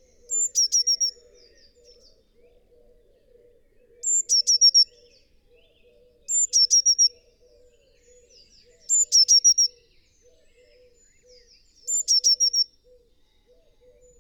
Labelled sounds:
Eurasian Blue Tit (Cyanistes caeruleus)
- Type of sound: song